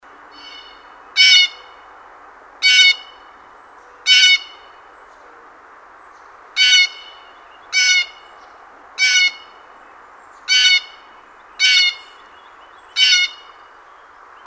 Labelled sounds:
Blue Jay (Cyanocitta cristata)
- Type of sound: call
- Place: Valley Forge National Historic Park (near Phoenixville), Montgomery, Pennsylvania, United States
- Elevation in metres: 20
- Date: 2014-03-16 08:30